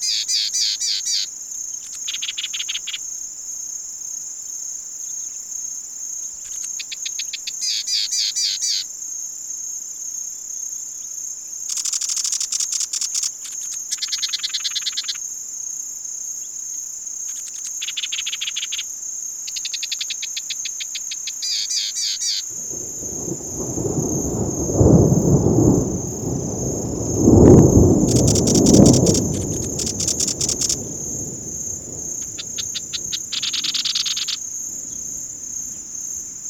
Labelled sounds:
Grass Wren (Cistothorus platensis)
- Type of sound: song